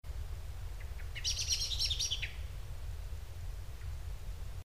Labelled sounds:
Common Blackbird (Turdus merula)
- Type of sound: alarm call
- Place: arroyo algarbe, hinojos, huelva, andalucía, Spain
- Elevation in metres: 60
- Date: 2017-09-19
- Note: grabado en bosque mixto de alcornoques y pinos